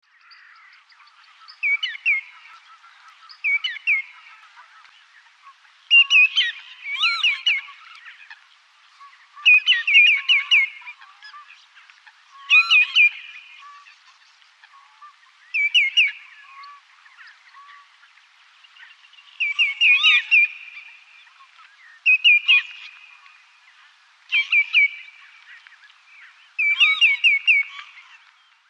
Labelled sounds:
Common Greenshank (Tringa nebularia)
- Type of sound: call, flight call
- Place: Laarne, East Flanders, Flemish Region, Belgium
- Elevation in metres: 10
- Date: 2007-04-22 16:00
- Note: Locatie: Kalkense Meersen, vleigerkeswei, grasland met depressie